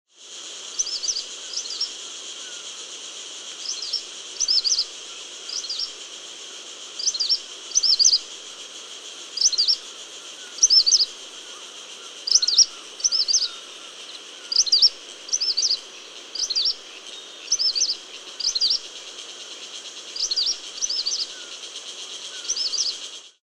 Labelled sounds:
Grey-hooded Warbler (Phylloscopus xanthoschistos)